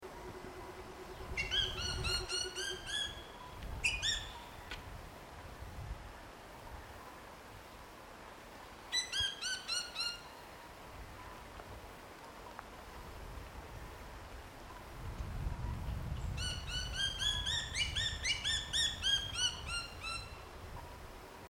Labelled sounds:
Yellow-browed Melidectes (Melidectes rufocrissalis)
- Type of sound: song
- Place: Ok Tedi Mine high, Tabubil, Western Province, Papua New Guinea
- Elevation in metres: 1830
- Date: 1996-08-07
- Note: Reference: NG2: 57:20-59:50